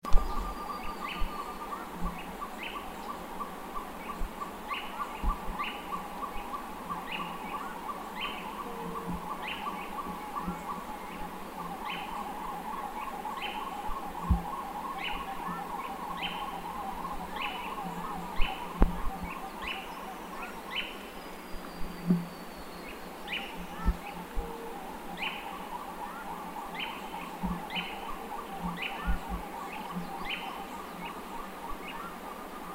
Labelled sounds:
Spot-winged Wood Quail (Odontophorus capueira)
- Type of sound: song
- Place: Itararé, São Paulo, Brazil
- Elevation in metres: 750
- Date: 2011-09-03 05:30
- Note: FNJV 29554 - Casa da Floresta